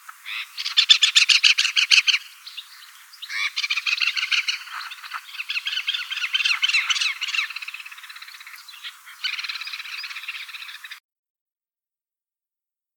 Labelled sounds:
Great Spotted Cuckoo (Clamator glandarius)
- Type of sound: flight call
- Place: Guzargues, Hérault, Occitanie, France
- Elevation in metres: 160
- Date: 2017-04-04 08:00